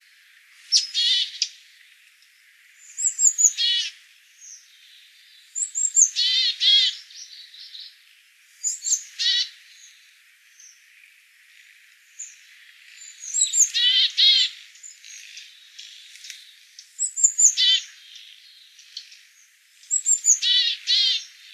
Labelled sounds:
Willow Tit (Poecile montanus)
- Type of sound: call
- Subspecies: baicalensis
- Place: Tuul Gol, Mongolia
- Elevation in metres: 1506
- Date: 2010-08-17 10:00